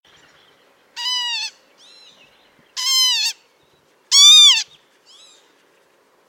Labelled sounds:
Northern Lapwing (Vanellus vanellus)
- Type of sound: alarm call, call
- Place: Kvelia, Lierne, Trøndelag, Norway
- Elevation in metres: 320
- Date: 2020-06-21 23:20